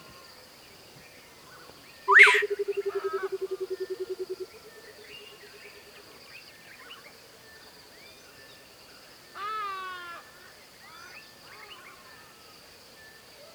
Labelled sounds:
White-browed Coucal (Centropus superciliosus)
- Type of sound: song
- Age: adult
- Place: Gwassi South (near Magunga), Gwassi, Homa Bay County, Kenya
- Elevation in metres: 1200
- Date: 2023-06-02 07:00